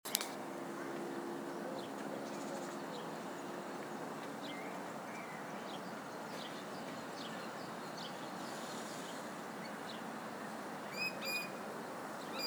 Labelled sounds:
Little Grebe (Tachybaptus ruficollis)
- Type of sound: alarm call, call
- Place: Vallès Oriental (near Granollers), Barcelona, Catalunya, Spain
- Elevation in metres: 90
- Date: 2021-04-05 11:30